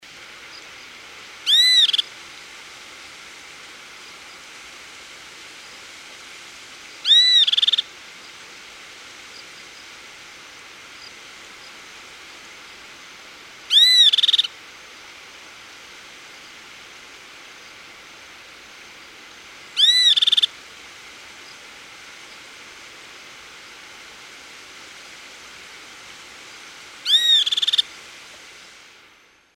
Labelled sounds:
Cliff Flycatcher (Hirundinea ferruginea)
- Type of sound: call
- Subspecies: bellicosa
- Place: Tiradentes, MG, Brazil
- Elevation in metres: 900
- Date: 2001-03-16 08:42
- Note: Campo rupestre beside a stream running through gallery forest